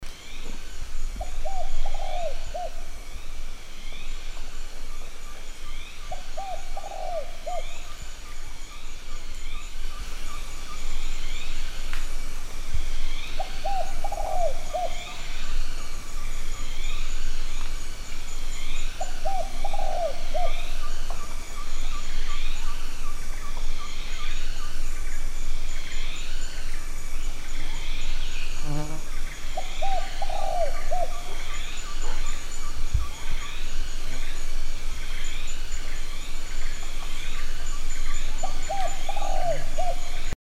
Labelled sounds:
Spotted Dove (Spilopelia chinensis)
- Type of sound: song
- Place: Seima Biodiversity Conservation Area - ONP Trail, Cambodia
- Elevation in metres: 130
- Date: 2012-03-19 14:00
- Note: This recording was made in the forest, but I assume the bird was in a clearing